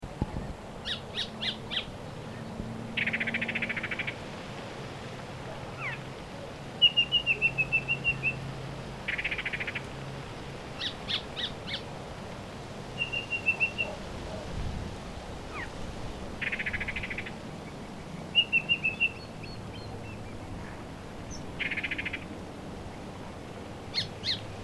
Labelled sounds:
Yellow-breasted Chat (Icteria virens)
- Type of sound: song
- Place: Eastside Bosque, So Valley, Bernalillo County, New Mexico, United States
- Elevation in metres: 1500
- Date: 2017-05-27 10:13
- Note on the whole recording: This bird had one whistle series that was different from the others. Many Chats were singing in this area near the river with young cottonwoods and willows, dense brush, and no trees over about 20 ft tall